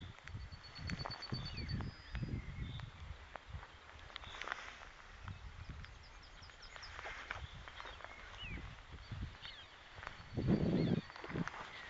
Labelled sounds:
Yellowhammer (Emberiza citrinella)
- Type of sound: song
- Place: Poretskiy rayon, Chuvashia, Russian Federation
- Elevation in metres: 100
- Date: 2013-06-08 15:00